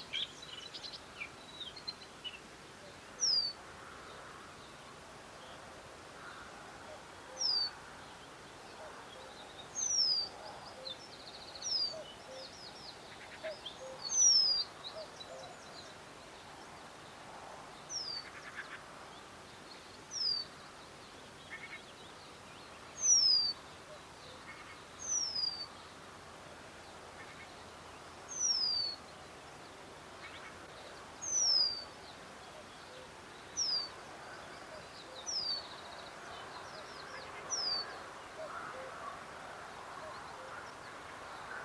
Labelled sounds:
Eurasian Penduline Tit (Remiz pendulinus)
- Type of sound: call